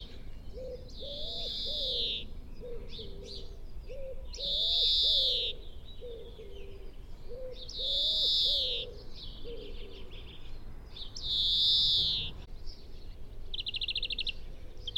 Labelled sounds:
European Greenfinch (Chloris chloris)
- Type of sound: song
- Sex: male
- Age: adult
- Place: Bernissart, Hainaut, Wallonie, Belgium
- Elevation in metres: 20
- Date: 2020-04-23 11:00
- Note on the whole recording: Bird perched at 5 mt. Unedited recording. Telinga Pro 5 + H5